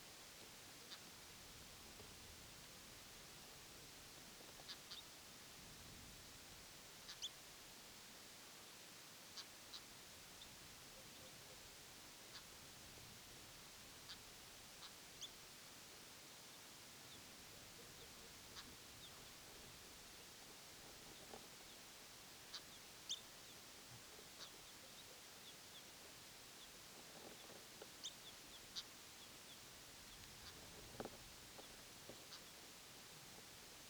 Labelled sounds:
Pied Wheatear (Oenanthe pleschanka)
- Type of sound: call, nocturnal flight call
- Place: Chandmani, Khovd, Mongolia
- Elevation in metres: 3200
- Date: 2022-08-31 06:00